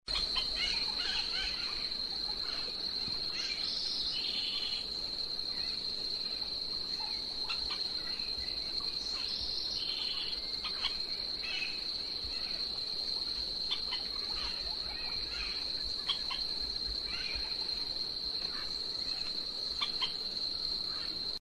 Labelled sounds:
Cabanis's Spinetail (Synallaxis cabanisi)
- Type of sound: call, song
- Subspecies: fulviventris
- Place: near (below) Coroico, Bolivia
- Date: 2006-04-14 07:00